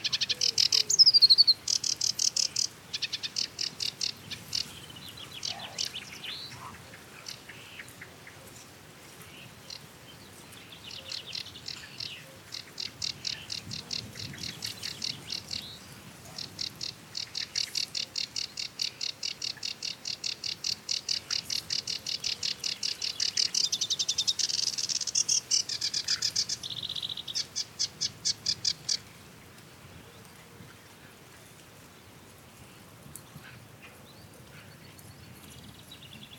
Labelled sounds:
Sedge Warbler (Acrocephalus schoenobaenus)
- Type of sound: song